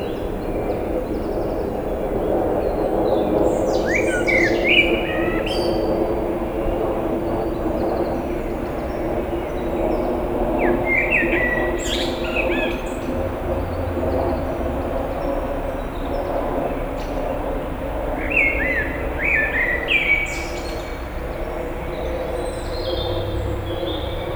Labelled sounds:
Common Blackbird (Turdus merula)
- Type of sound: song